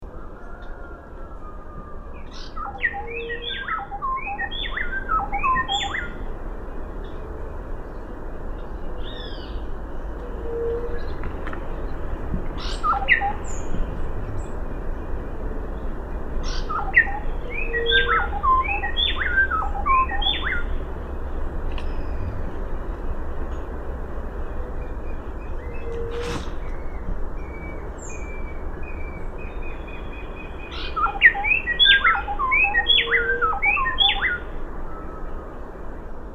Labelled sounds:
Black-bellied Wren (Pheugopedius fasciatoventris)
- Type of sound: song
- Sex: male
- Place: Quebrada la Honda, zona 1, Ibagué, Tolima, Colombia
- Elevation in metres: 850
- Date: 2017-07-20 09:23